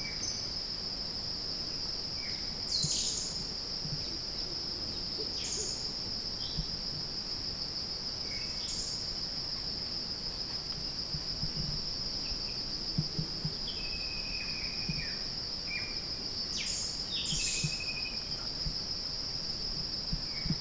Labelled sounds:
Melanesian Thicketbird (Cincloramphus whitneyi)
- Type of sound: alarm call